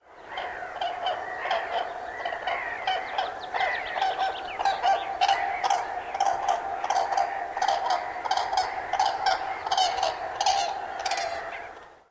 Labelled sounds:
Common Crane (Grus grus)
- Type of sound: alarm call
- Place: Vuontee, Laukaa, Central Finland, Finland
- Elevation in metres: 90
- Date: 2011-05-11 06:30